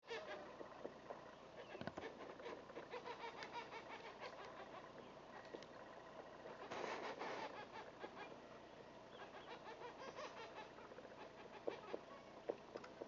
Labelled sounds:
Magellanic Woodpecker (Campephilus magellanicus)
- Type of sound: begging call, call
- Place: Parque Nacional Tierra del Fuego, Ushuaia, Tierra del Fuego, Argentina
- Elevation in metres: 30
- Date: 2015-01-19 09:30